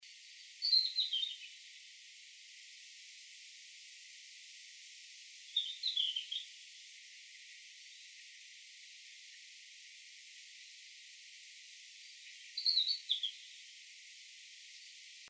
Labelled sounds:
Red-flanked Bluetail (Tarsiger cyanurus)
- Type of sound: subsong
- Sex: male
- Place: Haiwan Forest Park, Fengxian, Shanghai, China
- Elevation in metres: 0
- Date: 2015-11-15 13:00
- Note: BY CANON 70D